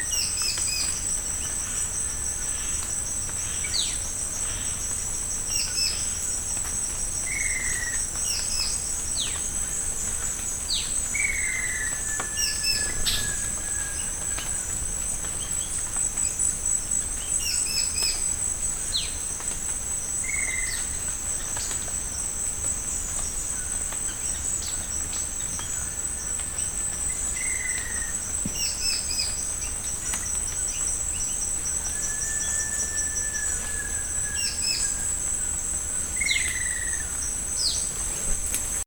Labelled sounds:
Spot-crowned Antvireo (Dysithamnus puncticeps)
- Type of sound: song